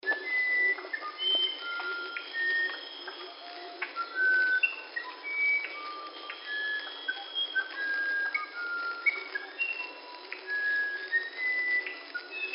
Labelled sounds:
Musician Wren (Cyphorhinus arada)
- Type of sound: song
- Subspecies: modulator
- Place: Tapauá, Amazonas, Brazil
- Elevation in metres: 30
- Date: 2012-08-14 09:30